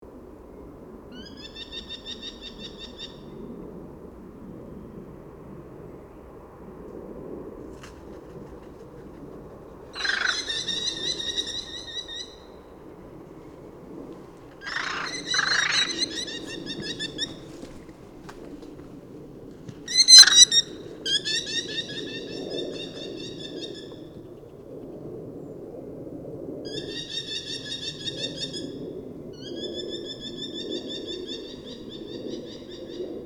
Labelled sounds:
Eurasian Hobby (Falco subbuteo)
- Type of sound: alarm call
- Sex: female, male
- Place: Brumunddal, Langodden, Furnesfjorden, Norway
- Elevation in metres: 145
- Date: 2012-05-18
- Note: A Carrion Crow is being attacked by two Eurasian Hobby